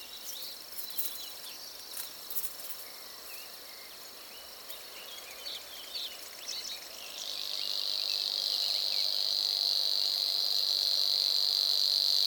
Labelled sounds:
Savi's Warbler (Locustella luscinioides)